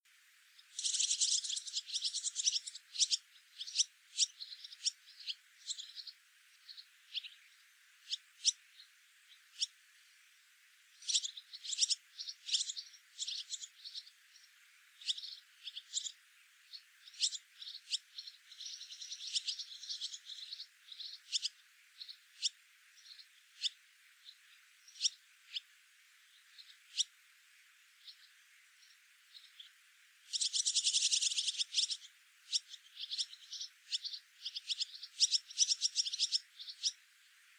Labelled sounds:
Barn Swallow (Hirundo rustica)
- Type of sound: begging call
- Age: juvenile
- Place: Groenekan, De Bilt, Utrecht, Netherlands
- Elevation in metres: 0
- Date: 2013-07-20 15:19
- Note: Male feeding juvenile